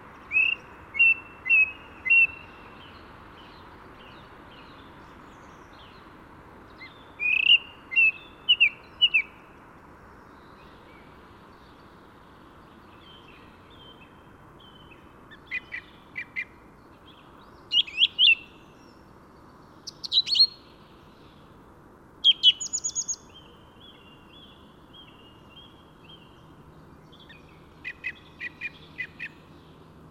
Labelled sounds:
Song Thrush (Turdus philomelos)
- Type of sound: song